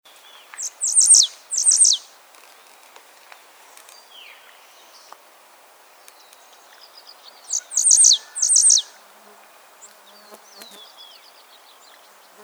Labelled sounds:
Band-tailed Sierra Finch (Porphyrospiza alaudina)
- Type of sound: song
- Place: Pueblo Libre, Yungay, Ancash, Peru
- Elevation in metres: 2300
- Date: 2012-06-04 07:55
- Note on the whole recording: Natural song from a male about 2-3m up in the crown of shrub in arid desert scrub with columnar cacti